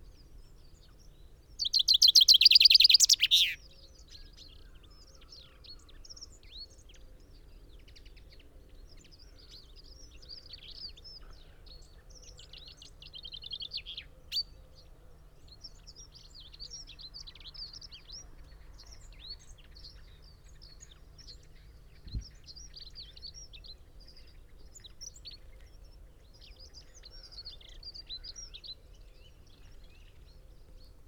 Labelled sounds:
Common Chaffinch (Fringilla coelebs)